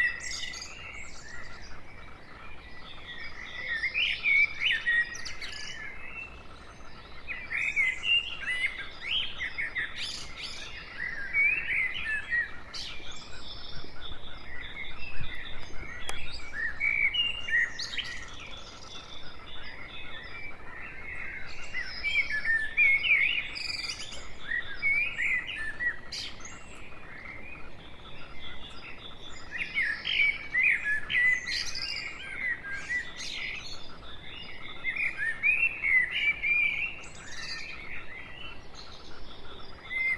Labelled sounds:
Common Blackbird (Turdus merula)
- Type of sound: song